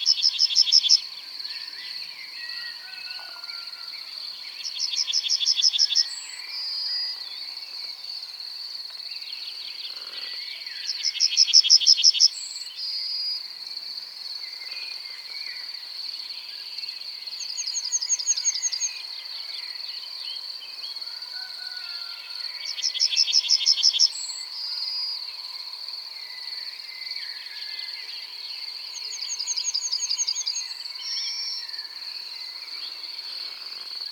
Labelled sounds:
Yellowhammer (Emberiza citrinella)
- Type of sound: song